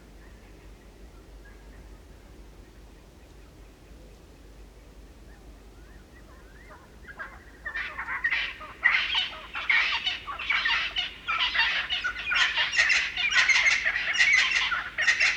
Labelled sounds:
Natal Spurfowl (Pternistis natalensis)
- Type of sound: song